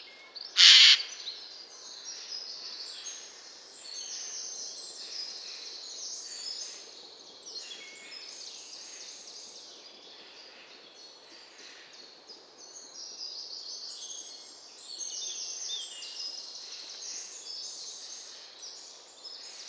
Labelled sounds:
Eurasian Jay (Garrulus glandarius)
- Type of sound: call